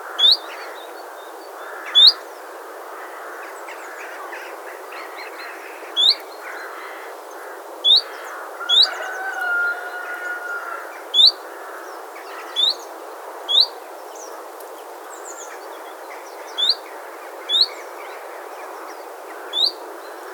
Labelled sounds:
Common Chiffchaff (Phylloscopus collybita)
- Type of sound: call